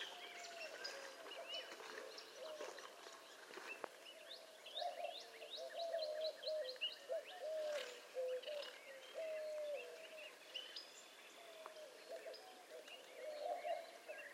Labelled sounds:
Gilded Flicker (Colaptes chrysoides)
- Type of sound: call